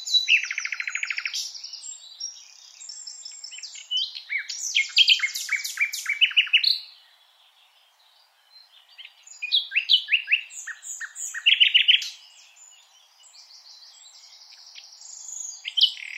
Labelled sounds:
Common Nightingale (Luscinia megarhynchos)
- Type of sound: song